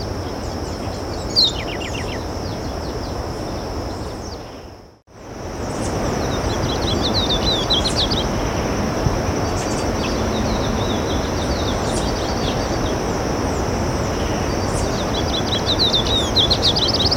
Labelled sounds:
Variable Seedeater (Sporophila corvina)